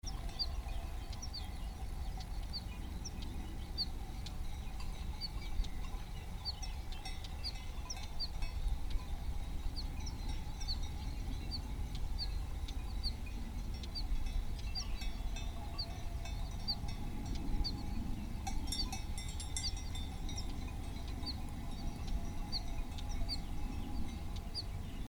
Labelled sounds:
Northern Wheatear (Oenanthe oenanthe)
- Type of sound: alarm call
- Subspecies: oenanthe
- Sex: female, male
- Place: Montchanais, Echenevex, Ain, France
- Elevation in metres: 1350
- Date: 2008-06-20
- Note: Pair alarming at breeding site